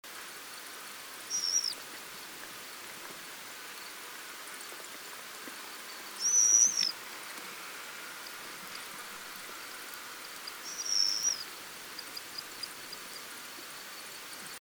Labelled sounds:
Plain Swift (Apus unicolor)
- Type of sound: flight call
- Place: Ponta Do Pargo, Madeira, Madeira, Portugal
- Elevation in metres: 440
- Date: 2007-08-29 13:00